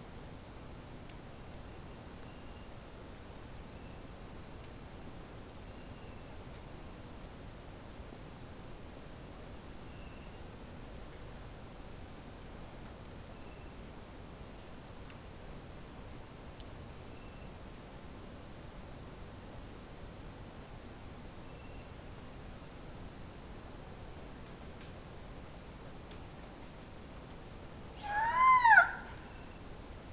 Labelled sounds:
Black-banded Owl (Strix huhula)
- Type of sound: call